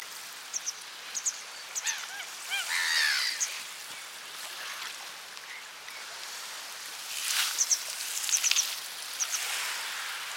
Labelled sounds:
Grey Wagtail (Motacilla cinerea)
- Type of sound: call
- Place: Lausanne, Lausanne, Vaud, Switzerland
- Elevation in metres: 380
- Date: 2015-12-24 11:00